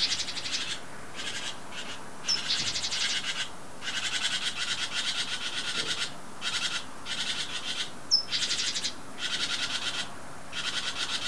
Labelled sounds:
Great Tit (Parus major)
- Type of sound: call